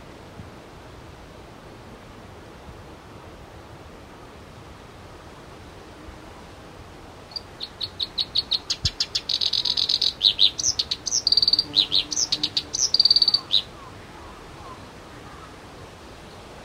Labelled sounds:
Black-browed Reed Warbler (Acrocephalus bistrigiceps)
- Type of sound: song